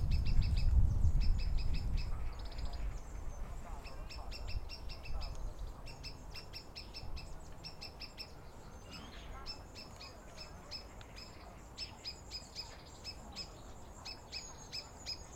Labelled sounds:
Chinese Nuthatch (Sitta villosa)
- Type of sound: alarm call